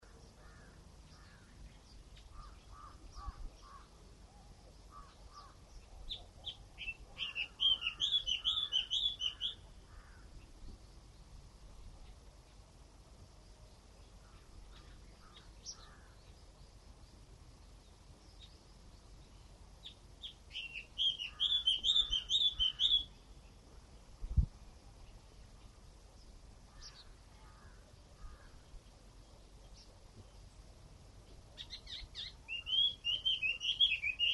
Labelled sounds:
Spiny Babbler (Turdoides nipalensis)
- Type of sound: song
- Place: Shanti Stupa, Pokhara, Nepal
- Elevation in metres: 1200
- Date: 2017-03-11 08:29